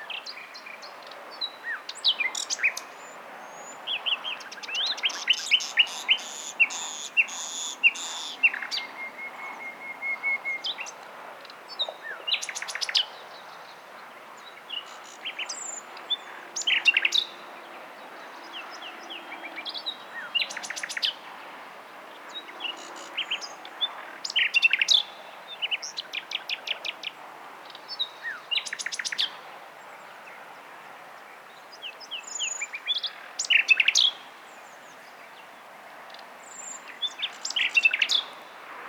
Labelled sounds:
Common Nightingale (Luscinia megarhynchos)
- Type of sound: song